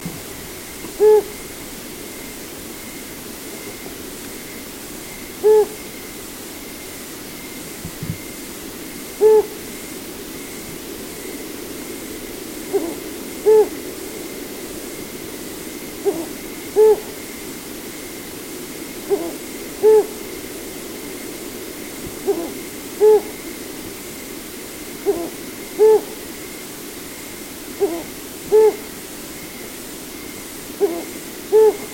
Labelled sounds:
Flammulated Owl (Psiloscops flammeolus)
- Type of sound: call
- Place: Islip Saddle, San Gabriel Mountains, Los Angeles County, California, United States
- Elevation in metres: 2000
- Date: 2017-07-14 22:15